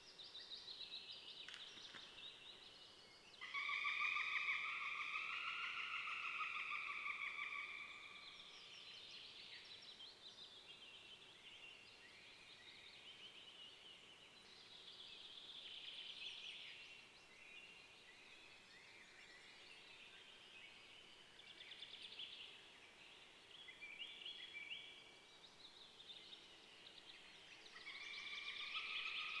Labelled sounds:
Northern Goshawk (Accipiter gentilis)
- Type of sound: call